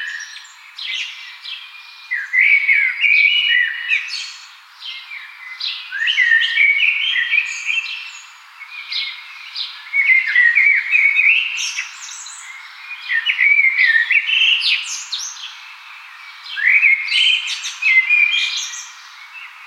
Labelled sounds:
Common Blackbird (Turdus merula)
- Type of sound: song